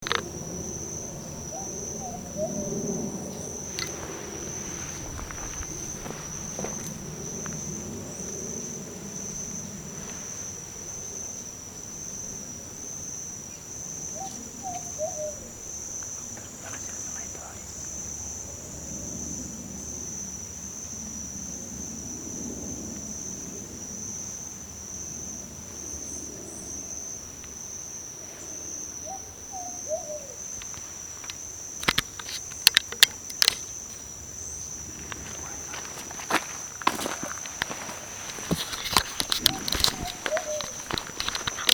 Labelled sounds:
Plumbeous Pigeon (Patagioenas plumbea)
- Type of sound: song
- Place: Las Tangaras, Choco, Colombia
- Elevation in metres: 1700
- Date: 2015-12-23 11:00
- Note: No observe la especie cantaba en percha alta 10 a 12 Mts del piso